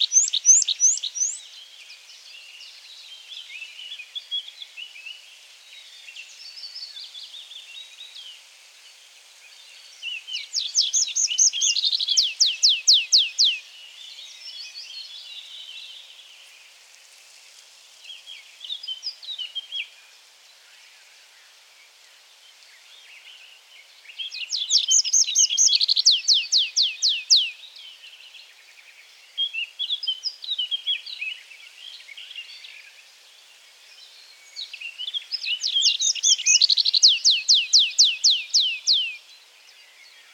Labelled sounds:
Tree Pipit (Anthus trivialis)
- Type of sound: song